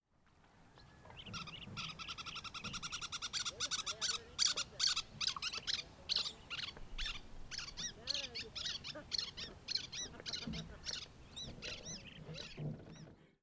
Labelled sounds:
Pied Kingfisher (Ceryle rudis)
- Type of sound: call
- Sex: female
- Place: Bundala National Park, Sri Lanka
- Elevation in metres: 10
- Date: 2018-12-17 10:00
- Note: Female on post in pond with male nearby; former calling in response to third bird flying over